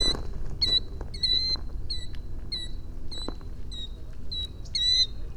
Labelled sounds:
Killdeer (Charadrius vociferus)
- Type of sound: alarm call
- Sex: male
- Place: Presa del Bosque, Zitácuaro, Michoacán, Mexico
- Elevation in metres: 1700
- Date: 2019-02-13 18:30